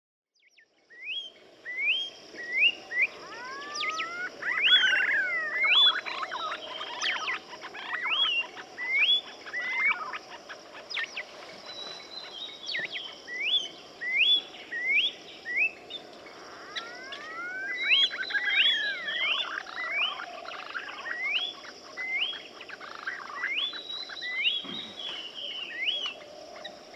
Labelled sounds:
Orange-breasted Green Pigeon (Treron bicinctus)